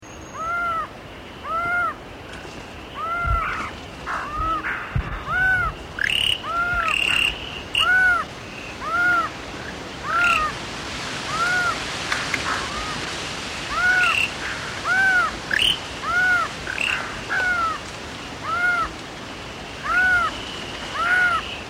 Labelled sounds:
Upland Antshrike (Thamnophilus aroyae)
- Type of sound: call
- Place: Serranías Beu & Chepete, Pilón Lajas Biosphere R., La Paz, Bolivia
- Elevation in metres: 750
- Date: 1998-09-17 16:11
- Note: At 1300 m